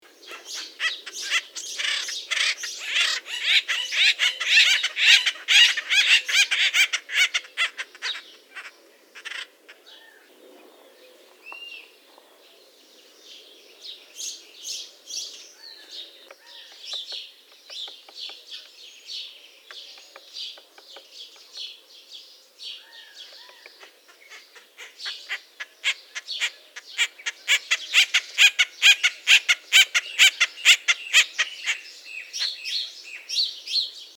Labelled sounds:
Acorn Woodpecker (Melanerpes formicivorus)
- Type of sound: call
- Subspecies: formicivorus
- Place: Portal, Cochise Co., Arizona, United States
- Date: 2009-05-23 06:45
- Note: 'wicka' calls from a pair of birds; both birds would spread their wings while perched on a branch and giving these calls